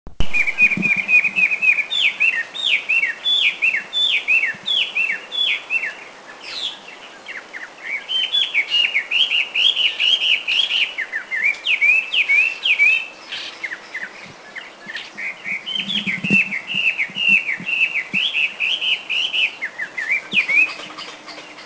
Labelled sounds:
Taiwan Hwamei (Garrulax taewanus)
- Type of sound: song
- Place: Longluan Lake, Kenting, Taiwan
- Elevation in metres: 10
- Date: 2009-04-10 09:00